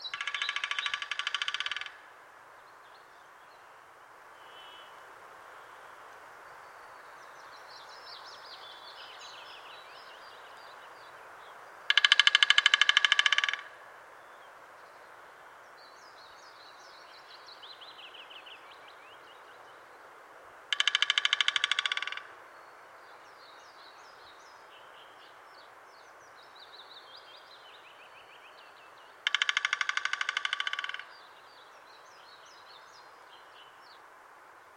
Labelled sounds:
Eurasian Three-toed Woodpecker (Picoides tridactylus)
- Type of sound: drumming
- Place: Straumsbukta SNI, Norway
- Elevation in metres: 25
- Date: 2012-06-01 07:00